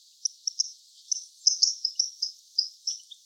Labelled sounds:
Corn Bunting (Emberiza calandra)
- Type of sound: flight call
- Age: adult
- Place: Mörbylånga Municipality, Kalmar län, Sweden
- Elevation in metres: 0
- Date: 2022-07-28 06:00
- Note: Three birds flying around, chasing eachother